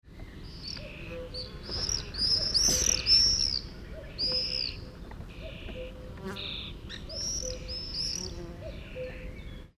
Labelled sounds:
Common Swift (Apus apus)
- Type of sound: song
- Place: Białowieża Forest, Poland
- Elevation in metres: 150
- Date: 2020-05-23 17:00